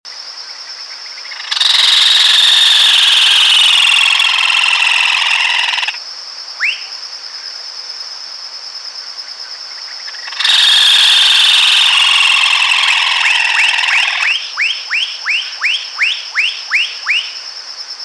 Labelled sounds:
Rufous-sided Crake (Laterallus melanophaius)
- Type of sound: song
- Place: fragmento 'do Navio', Londrina, PR, Brazil
- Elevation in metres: 407
- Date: 2008-04-25